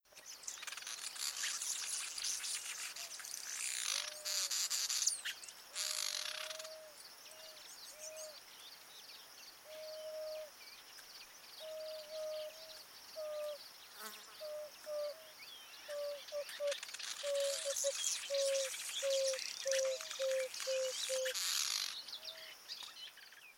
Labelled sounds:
Vitelline Masked Weaver (Ploceus vitellinus)
- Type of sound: song
- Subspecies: vitellinus
- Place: Lac Tanma, Thies, Senegal
- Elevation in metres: 0
- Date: 2016-11-01 11:00
- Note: Not 100% sure, but seems to be this species (other weaver species potentially present here are Little and Black-headed)